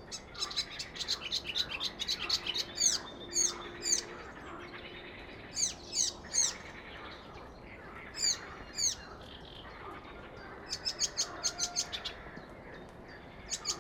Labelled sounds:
Icterine Warbler (Hippolais icterina)
- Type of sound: song